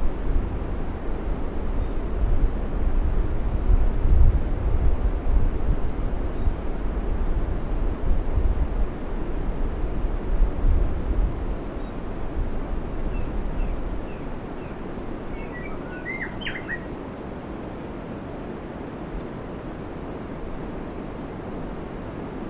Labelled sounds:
Whiskered Wren (Pheugopedius mystacalis)
- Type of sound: song